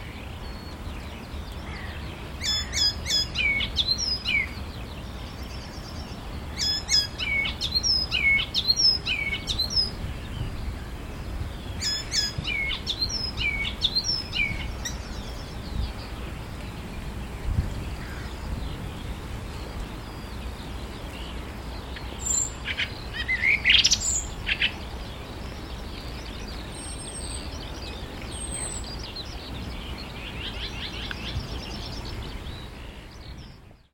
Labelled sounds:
Icterine Warbler (Hippolais icterina)
- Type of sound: song